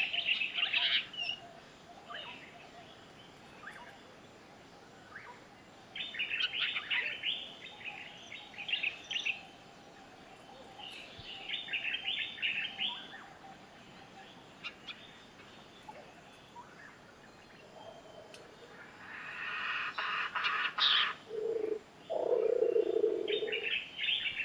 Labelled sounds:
White-backed Night Heron (Gorsachius leuconotus)
- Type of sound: song